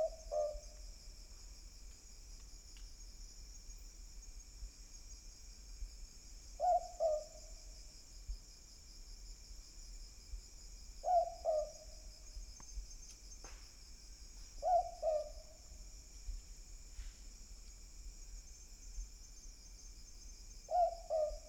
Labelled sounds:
Australian Boobook (Ninox boobook)
- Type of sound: song